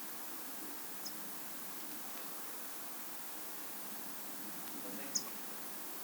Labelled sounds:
Song Thrush (Turdus philomelos)
- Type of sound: aberrant, flight call, nocturnal flight call
- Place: Arnhem, Arnhem, Gelderland, Netherlands
- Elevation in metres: 10
- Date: 2019-10-14 23:34
- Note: a very low flight call of a Song Thrush.. discussed by several nocturnal flightcall specialist, including Magnus Robb who's suggestion it was that this was in fact a very low calling Song Thrush. I agreed and several others too. Sounds a bit like a distant Pechora Pipit in my ears too